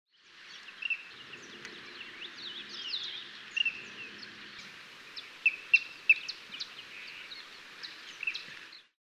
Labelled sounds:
Olive Bee-eater (Merops superciliosus)